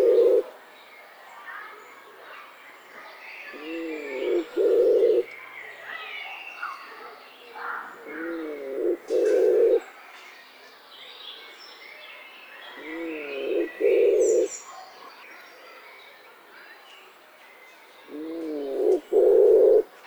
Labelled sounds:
Common Wood Pigeon (Columba palumbus)
- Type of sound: call